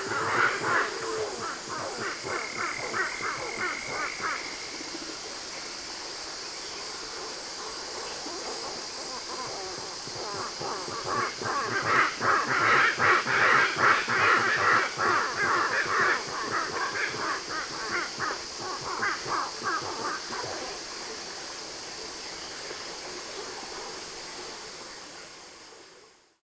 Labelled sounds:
Invisible Rail (Habroptila wallacii)
- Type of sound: song